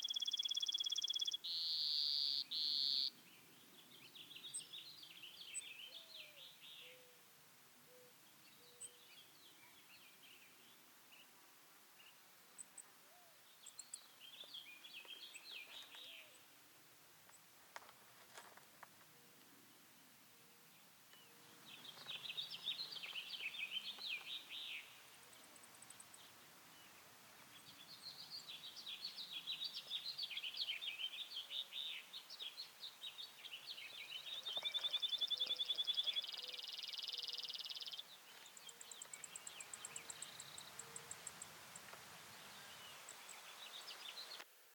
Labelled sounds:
Brewer's Sparrow (Spizella breweri)
- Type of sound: song